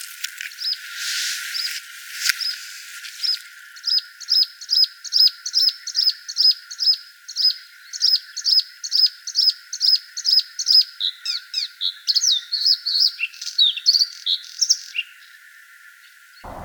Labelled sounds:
Bluethroat (Luscinia svecica)
- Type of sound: song